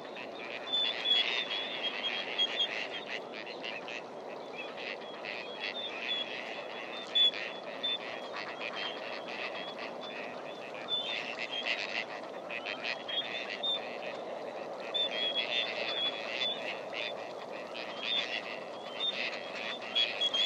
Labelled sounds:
Gadwall (Mareca strepera)
- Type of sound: Courtship: female quacks and male high pitched whistles